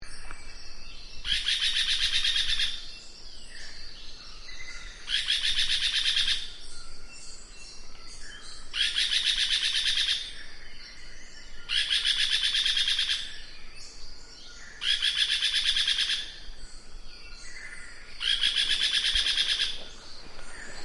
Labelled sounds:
Para Foliage-gleaner (Automolus paraensis)
- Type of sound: song
- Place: Cristalino Jungle Lodge, MT, Brazil
- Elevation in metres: 260
- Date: 2011-09-12 05:43
- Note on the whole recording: Extended cut of natural song. Terra firme forest